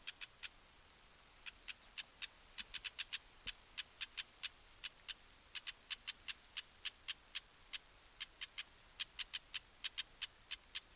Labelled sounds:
Booted Warbler (Iduna caligata)
- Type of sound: call